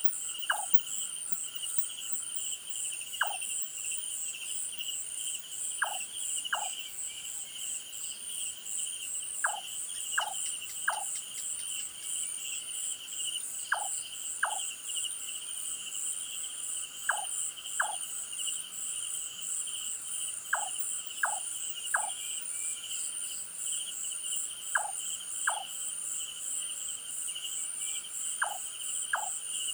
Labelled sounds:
Large-tailed Nightjar (Caprimulgus macrurus)
- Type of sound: song